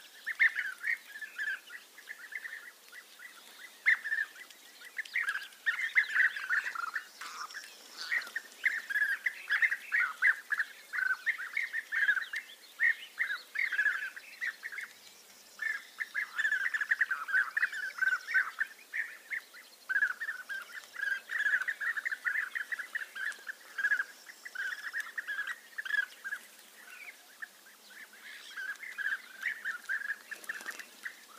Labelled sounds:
European Bee-eater (Merops apiaster)